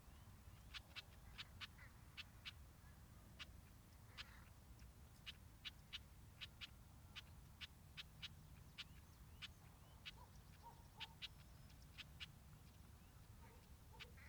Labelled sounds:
Booted Warbler (Iduna caligata)
- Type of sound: alarm call